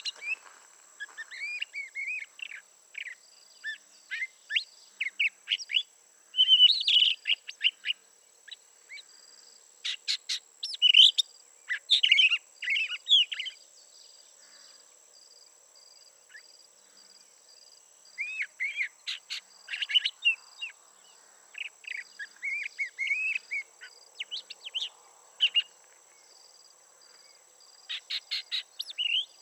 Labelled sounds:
Crissal Thrasher (Toxostoma crissale)